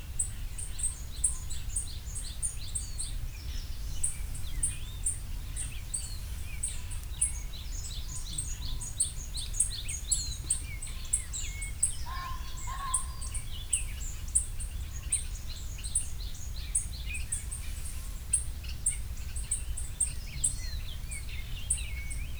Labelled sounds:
Tristram's Bunting (Emberiza tristrami)
- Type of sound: call